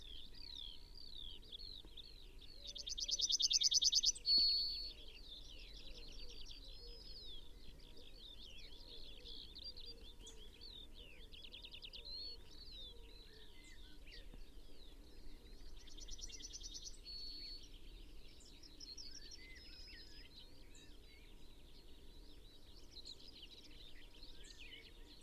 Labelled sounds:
Yellowhammer (Emberiza citrinella)
- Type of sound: song
- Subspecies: citrinella
- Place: Ryedale District (near Helperthorpe), North Yorkshire, England, United Kingdom
- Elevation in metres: 80
- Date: 2023-06-27 05:41